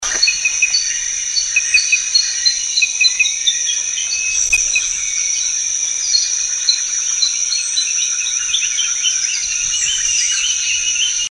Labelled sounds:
Olive Sunbird (Cyanomitra olivacea)
- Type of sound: song
- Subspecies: cephaelis
- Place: Korup National Park, Cameroon
- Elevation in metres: 300
- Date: 2012-03-30